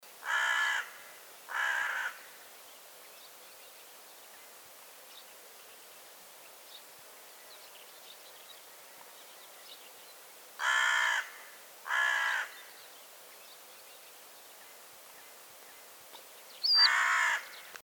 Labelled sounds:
Carrion Crow (Corvus corone)
- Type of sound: call
- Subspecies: orientalis
- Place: Elsen Tasarkhai wetland, Tariat, Arkhangai, Mongolia
- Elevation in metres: 2100
- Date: 2018-06-17 07:47